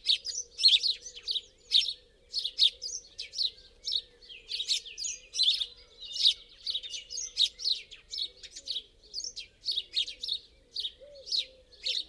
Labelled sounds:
House Sparrow (Passer domesticus)
- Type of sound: call